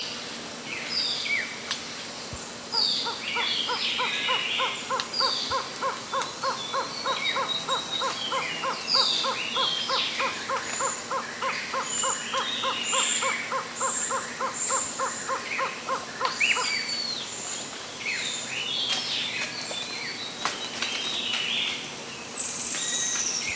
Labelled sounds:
Slaty-tailed Trogon (Trogon massena)
- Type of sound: song
- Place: Uxpanapa road, Vera Cruz, Mexico
- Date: 2001-03-18 09:30
- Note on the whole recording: ID certainty 100%. (Archiv. tape 124 side A track 36 seq. A)